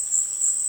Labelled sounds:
Brilliant-thighed Poison Frog (Allobates femoralis)
- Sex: male
- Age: adult
- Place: Regina, Arrondissement of Cayenne, French Guiana
- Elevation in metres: 50
- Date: 2022-06-07 17:00
- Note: Raw recording